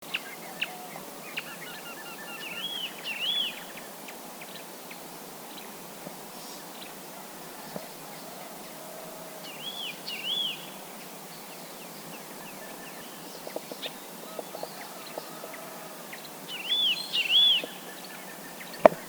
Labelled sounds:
Grey-eyed Greenlet (Hylophilus amaurocephalus)
- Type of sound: song
- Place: Inhambupe, Bahia, Brazil
- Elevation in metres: 180
- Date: 2014-03-19 6:00
- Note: FCF0801 - Fonoteca Casa da Floresta